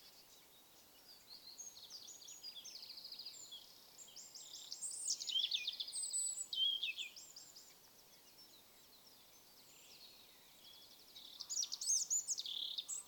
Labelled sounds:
European Robin (Erithacus rubecula)
- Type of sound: song